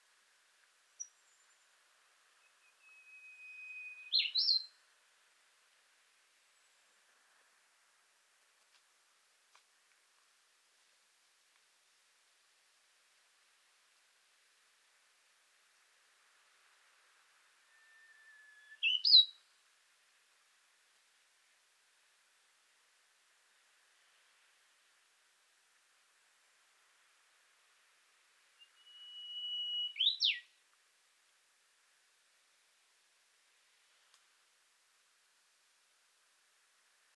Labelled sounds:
Brown-flanked Bush Warbler (Horornis fortipes)
- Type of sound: song